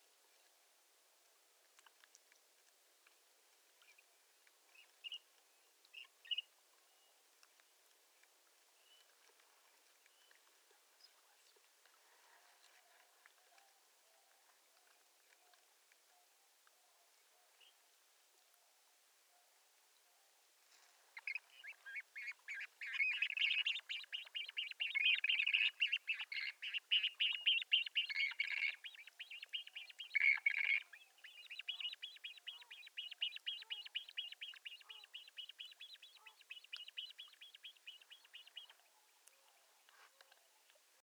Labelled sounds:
Western Grebe (Aechmophorus occidentalis)